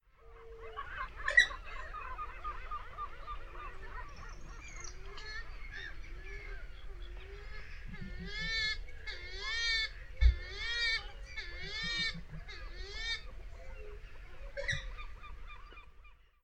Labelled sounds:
Western Swamphen (Porphyrio porphyrio)
- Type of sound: call
- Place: Estany d'Ivars-Vilasana, El Pla d'Urgell, Catalunya, Spain
- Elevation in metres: 240
- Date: 2020-01-04 10:30